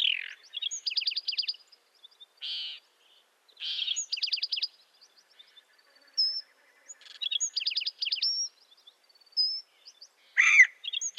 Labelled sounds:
Scaled Quail (Callipepla squamata)